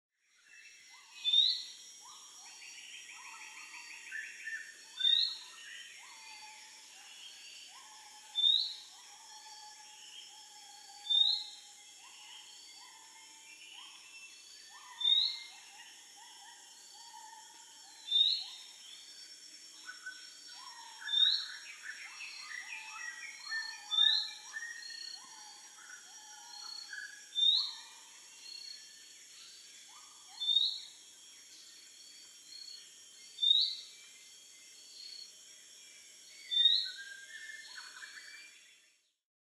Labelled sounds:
Malayan Black-capped Babbler (Pellorneum nigrocapitatum)
- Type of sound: song
- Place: Swamp loop. Taman Negara, Pahang, Malaysia
- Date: 2014-06-06 07:15